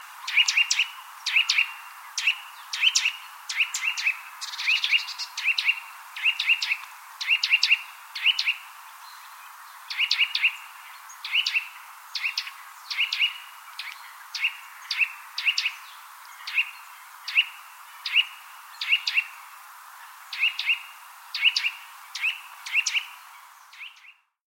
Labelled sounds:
Eurasian Nuthatch (Sitta europaea)
- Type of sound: call
- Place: Cudrefin, Broye-Vully, Vaud, Switzerland
- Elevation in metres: 420
- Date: 2016-02-11 09:50